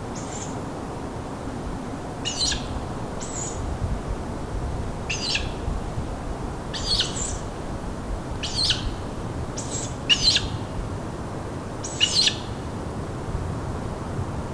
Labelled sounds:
Tawny Owl (Strix aluco)
- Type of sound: begging call